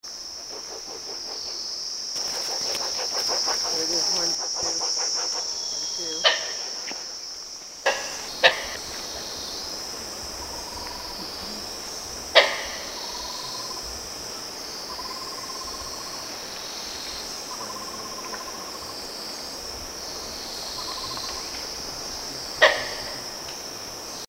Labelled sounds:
Rufous-necked Hornbill (Aceros nipalensis)
- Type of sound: call
- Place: Zhemgang, Bhutan
- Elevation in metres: 1900
- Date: 2012-11-10 15:30
- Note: Male and female seen here flying from perch to perch. Two recordings pasted together. Barbet in the background